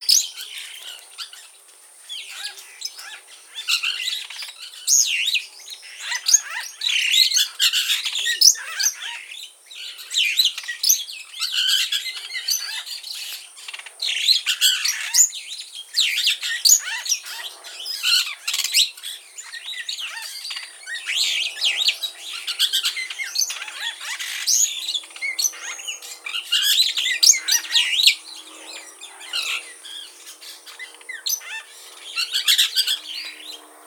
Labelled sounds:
Superb Starling (Lamprotornis superbus)
- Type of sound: call, song
- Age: adult
- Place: Kingfisher Picnic Site, Nairobi National Park, Nairobi County, Kenya
- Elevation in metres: 1700
- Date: 2024-01-26 14:58
- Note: Small group, natural vocalizations at picnic site near stream. Recording amplified, noise below 300 kHz removed and high pass filter applied to reduce aircraft noise using Audacity